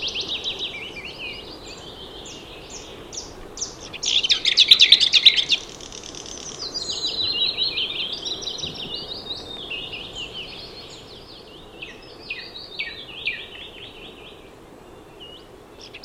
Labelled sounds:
Lesser Whitethroat (Curruca curruca)
- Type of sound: song